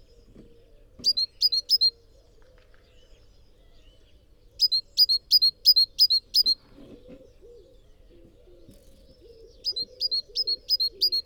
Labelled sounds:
Great Tit (Parus major)
- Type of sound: call